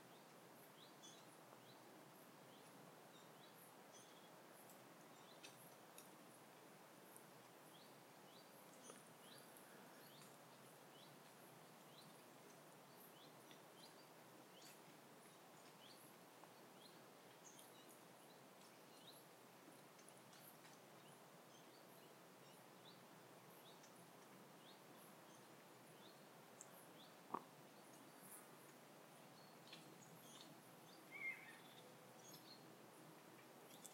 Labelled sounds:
Eurasian Blackcap (Sylvia atricapilla)